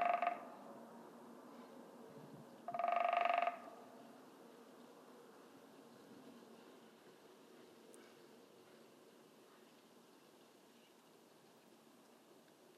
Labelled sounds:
Arizona Woodpecker (Leuconotopicus arizonae)
- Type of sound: drumming